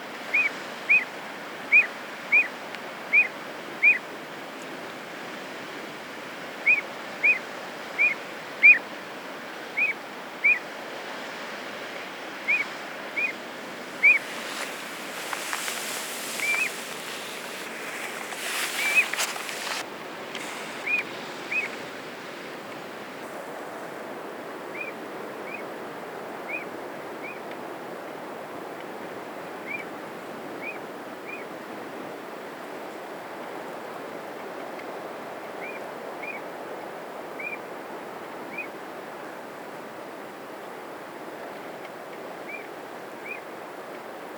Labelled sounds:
Common Ringed Plover (Charadrius hiaticula)
- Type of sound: call
- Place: Clare, Clare, Ireland
- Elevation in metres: 10
- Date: 2015-08-17 08:39